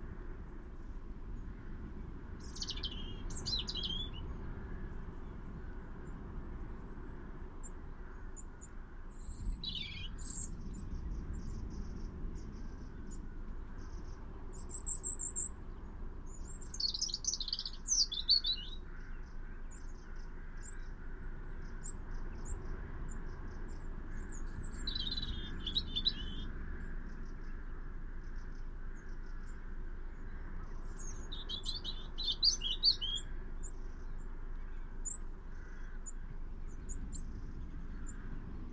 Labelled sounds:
European Robin (Erithacus rubecula)
- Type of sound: song